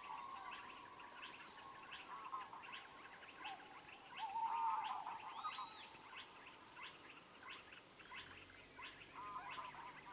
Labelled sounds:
Tawny Owl (Strix aluco)